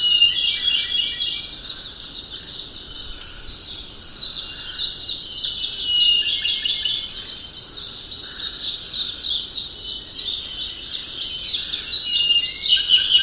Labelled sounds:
Ryukyu Robin (Larvivora komadori)